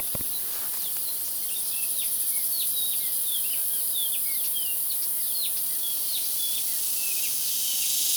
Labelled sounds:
Rufous-sided Gerygone (Gerygone dorsalis)
- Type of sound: song
- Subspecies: fulvescens
- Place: Elo village area, Sermata Island, Maluku Barat Daya, Maluku, Indonesia
- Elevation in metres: 100
- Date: 2010-11-03 08:30